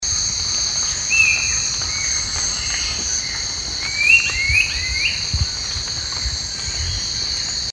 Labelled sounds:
Red-billed Scythebill (Campylorhamphus trochilirostris)
- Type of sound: call
- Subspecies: napensis
- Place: Orellana: 'Maxus' road km 37 (27 km SSE Pompeya), Ecuador
- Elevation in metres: 250
- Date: 1994-07-15